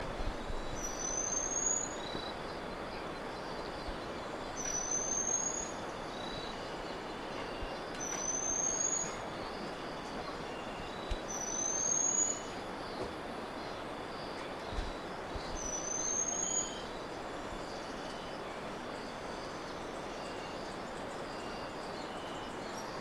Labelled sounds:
Black-streaked Puffbird (Malacoptila fulvogularis)
- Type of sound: call
- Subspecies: fulvogularis
- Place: Wild Sumaco, Ecuador
- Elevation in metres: 1500
- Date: 2011-07-15